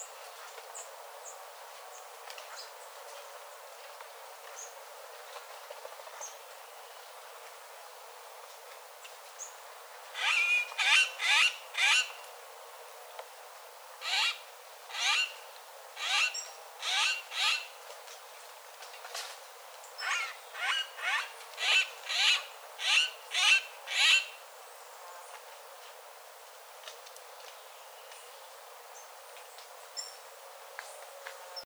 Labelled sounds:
Southern Mountain Cacique (Cacicus chrysonotus)
- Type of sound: call